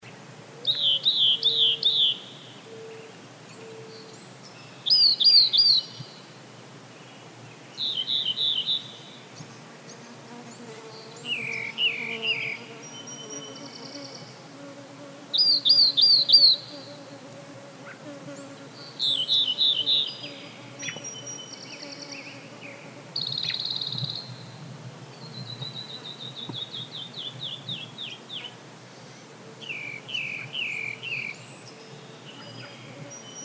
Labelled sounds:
Rock Wren (Salpinctes obsoletus)
- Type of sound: song
- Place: County Rd 76.8, Las Animas County, Colorado, United States
- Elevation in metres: 1500
- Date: 2013-05-28 09:24